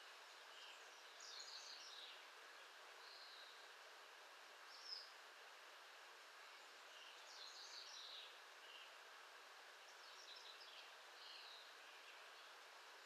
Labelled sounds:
Eared Quetzal (Euptilotis neoxenus)